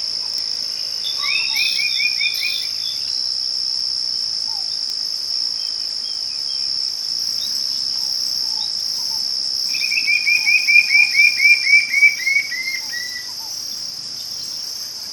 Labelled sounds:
Red-billed Scythebill (Campylorhamphus trochilirostris)
- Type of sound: song
- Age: adult
- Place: Taquaral de Goiás, Taquaral de Goiás, Goiás, Brazil
- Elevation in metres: 750
- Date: 2022-03-03 7:56